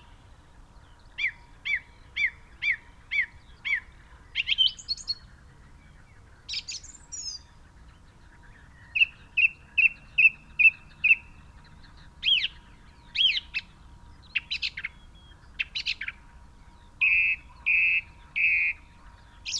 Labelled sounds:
Song Thrush (Turdus philomelos)
- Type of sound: song